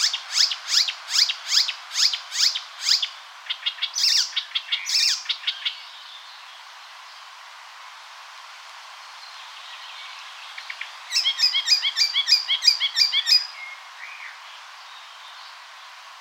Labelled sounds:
Icterine Warbler (Hippolais icterina)
- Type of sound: song